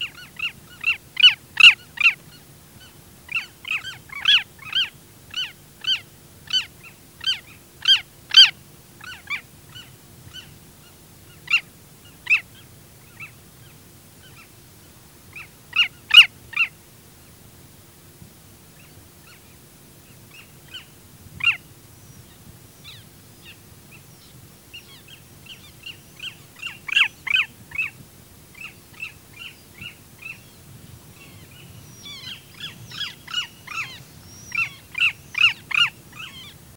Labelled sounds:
Long-tailed Jaeger (Stercorarius longicaudus)
- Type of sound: call